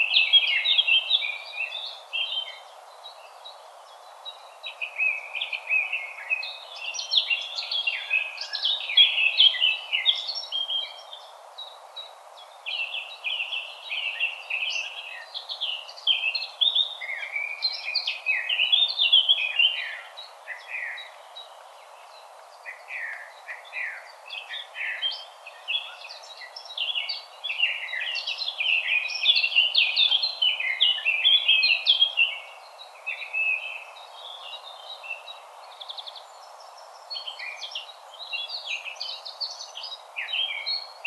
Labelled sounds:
Eurasian Blackcap (Sylvia atricapilla)
- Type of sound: song